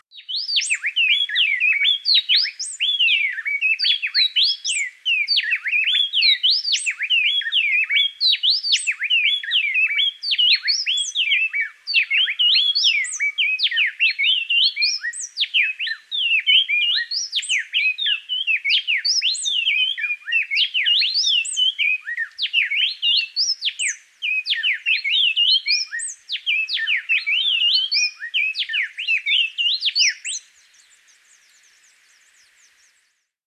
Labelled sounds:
Inca Wren (Pheugopedius eisenmanni)
- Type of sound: song
- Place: Abra Malaga area, Cuzco, Peru
- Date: 2009-08-01 07:30
- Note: ID certainty 100%. (Archiv. tape 547 side A track 100 seq. A)